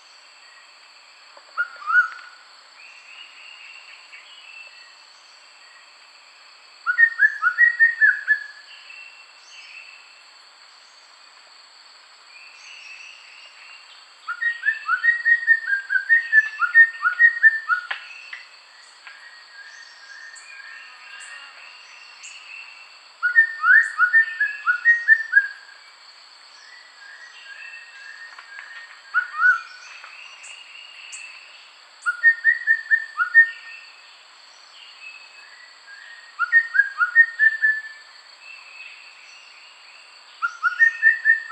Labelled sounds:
Greater Racket-tailed Drongo (Dicrurus paradiseus)
- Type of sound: song